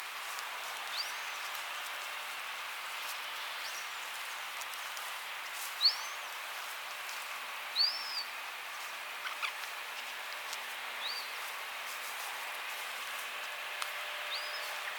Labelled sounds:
Western Marsh Harrier (Circus aeruginosus)
- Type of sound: flight call
- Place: Tarragonès (near Vilaseca), Tarragona, Cataluña, Spain
- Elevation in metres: 20
- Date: 2020-09-22 08:00
- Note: too far to see it clearly; only through sound +dB; high-pass filtered